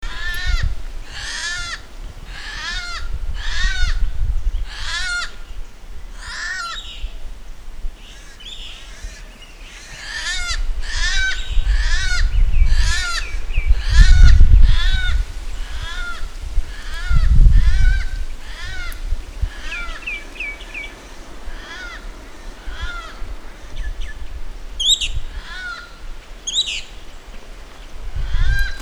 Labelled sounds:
Cuban Palm Crow (Corvus minutus)
- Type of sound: call
- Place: Finca La Belen, Camaguey, Cuba
- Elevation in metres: 120
- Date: 2014-11-30 07:30
- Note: Open woodland. Single bird that appeared to be calling to others somewhat distant - contact call?